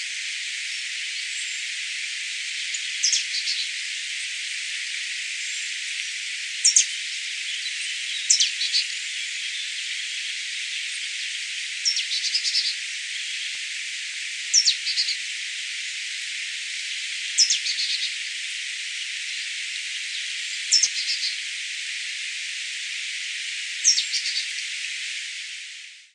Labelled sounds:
Marsh Tit (Poecile palustris)
- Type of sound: call